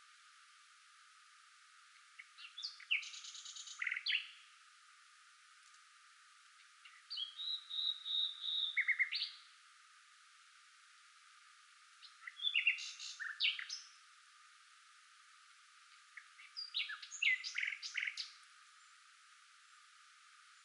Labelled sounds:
Common Nightingale (Luscinia megarhynchos)
- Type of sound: song